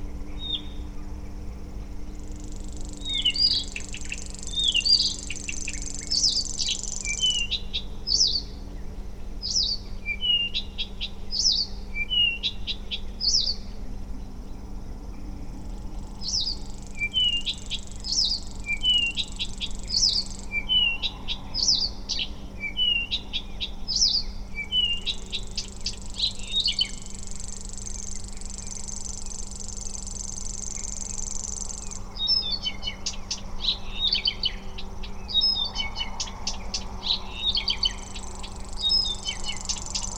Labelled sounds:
Common Grasshopper Warbler (Locustella naevia)
- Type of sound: song